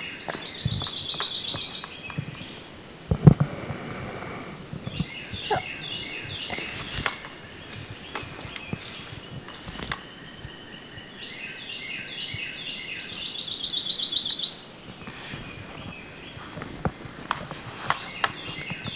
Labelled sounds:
Pine Warbler (Setophaga pinus)
- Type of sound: song